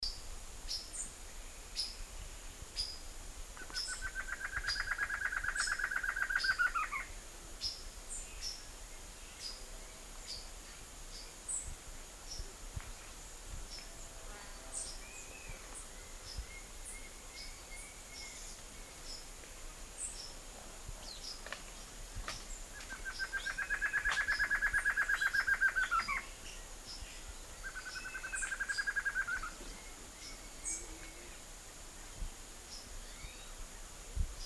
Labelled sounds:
Amazonian Antshrike (Thamnophilus amazonicus)
- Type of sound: song
- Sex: male
- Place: Cano Vitina, Inirida, Guainia, Colombia
- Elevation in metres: 110
- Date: 2014-02-02 07:00